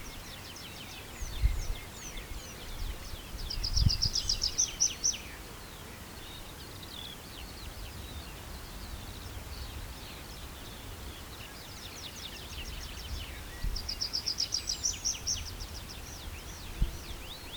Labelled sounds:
Tree Pipit (Anthus trivialis)
- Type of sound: song